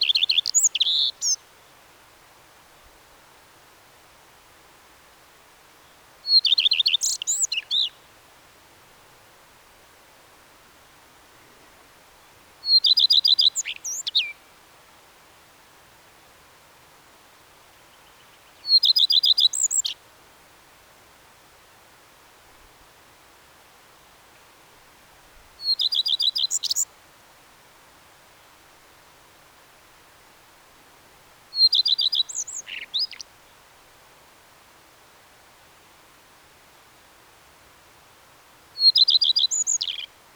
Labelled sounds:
Common Redstart (Phoenicurus phoenicurus)
- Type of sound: song